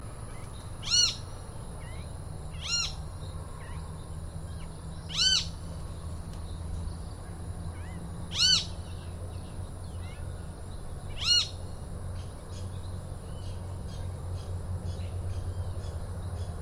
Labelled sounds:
Great Kiskadee (Pitangus sulphuratus)
- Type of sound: call
- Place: flamingos golf club, bucerias, Nayarit, Mexico
- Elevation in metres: 10
- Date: 2016-09-01 19:30
- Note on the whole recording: wildtronics mono amplified DR05 monopod perched